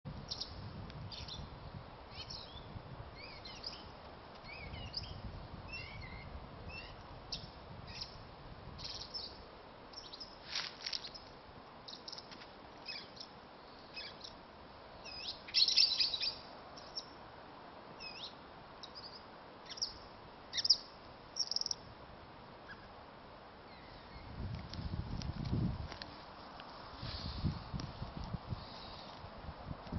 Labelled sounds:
Common Blackbird (Turdus merula)
- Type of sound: subsong
- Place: Littoinen, Kaarina, Southwest Finland, Finland
- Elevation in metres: 30
- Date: 2015-03-02 19:30